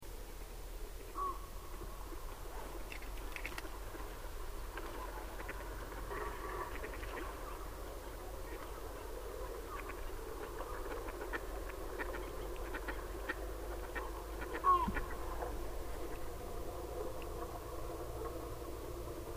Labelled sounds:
Eurasian Bittern (Botaurus stellaris)
- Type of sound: call
- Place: Nadrybie Lake after landslides in the mine called Baltic, Poland
- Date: 2010-11-01 18:00
- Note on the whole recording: call on migration in the flight - you can hear at least three successively passing birds (with the loose flocks at least six individuals), with differences in voice tones. Best heard bird fling over in 2:05